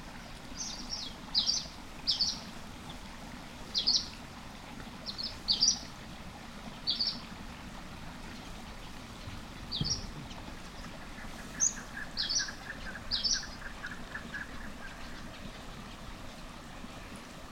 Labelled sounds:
Hume's Leaf Warbler (Phylloscopus humei)